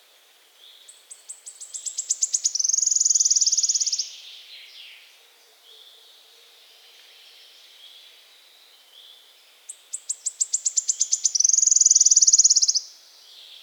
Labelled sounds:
Wood Warbler (Phylloscopus sibilatrix)
- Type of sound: song
- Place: Landkreis Vorpommern-Greifswald (near Weitenhagen), Mecklenburg-Vorpommern, Germany
- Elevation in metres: 50
- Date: 2021-05-15 10:35
- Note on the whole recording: Bird was foraging in a beeach, about 8m over ground; Tascam DR-100 MKiii + 40cm parabola; wav: 48kHz 24bit; 51s; mp3: 320kbps; HP 1000Hz 12dB; 51s